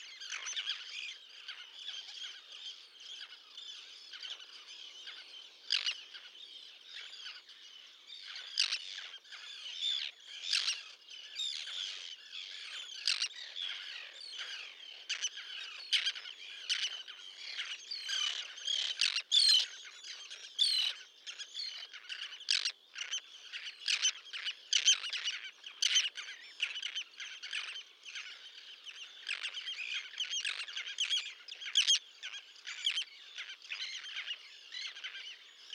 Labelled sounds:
Roseate Tern (Sterna dougallii)
- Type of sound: flight call